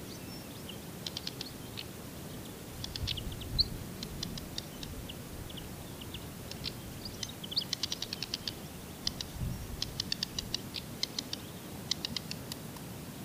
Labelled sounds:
Black Redstart (Phoenicurus ochruros)